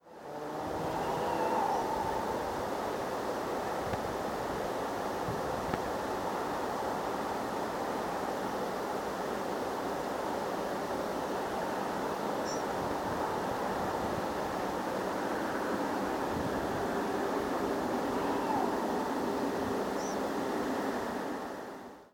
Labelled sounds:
European Pied Flycatcher (Ficedula hypoleuca)
- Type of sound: nocturnal flight call
- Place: Tarnos, Landes, Nouvelle-Aquitaine, France
- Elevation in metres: 40
- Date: 2020-07-21 05:42